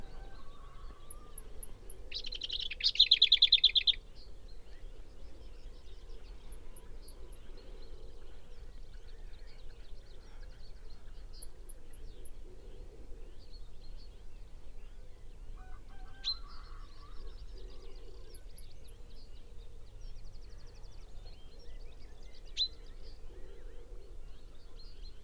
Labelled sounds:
Lesser Whitethroat (Curruca curruca)
- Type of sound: song
- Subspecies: curruca
- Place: Ryedale District (near Helperthorpe), North Yorkshire, England, United Kingdom
- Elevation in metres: 80
- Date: 2022-04-30 06:09